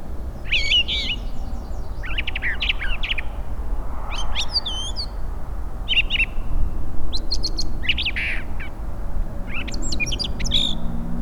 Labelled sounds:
Brown Thrasher (Toxostoma rufum)
- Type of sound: song